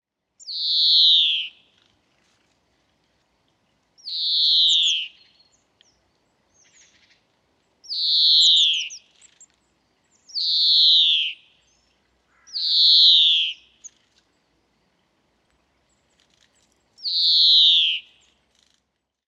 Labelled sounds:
European Greenfinch (Chloris chloris)
- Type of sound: call
- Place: Bådahällan, Umeå Municipality, Västerbotten County, Sweden
- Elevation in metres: 0
- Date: 2023-03-03 08:00